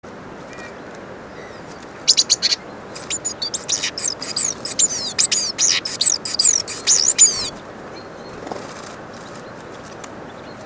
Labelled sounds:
Great Tit (Parus major)
- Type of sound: subsong
- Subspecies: major
- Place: Cheboksary, gorod Cheboksary, Республика Чувашская - Чувашия, Russian Federation
- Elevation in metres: 190
- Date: 2015-02-22 10:00